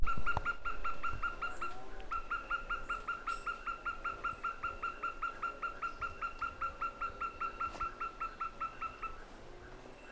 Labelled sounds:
Blackish Tapaculo (Scytalopus latrans)
- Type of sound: song
- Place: Los Olivos (estación de campo U. Icesi), vereda El Pato, Cali, Colombia
- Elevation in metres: 2450
- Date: 2015-10-31 08:30